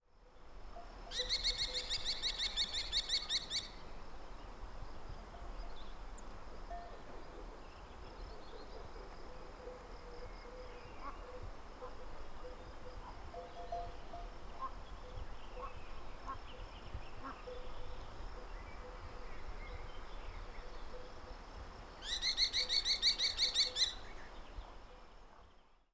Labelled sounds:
Common Kestrel (Falco tinnunculus)
- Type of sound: alarm call, flight call
- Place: Villablino (near Lumajo), León, Castile and León, Spain
- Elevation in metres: 1400
- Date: 2023-05-31 10:50